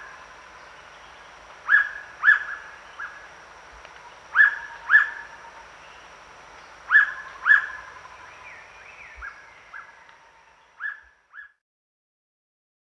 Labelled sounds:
Hooded Pitta (Pitta sordida)
- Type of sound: song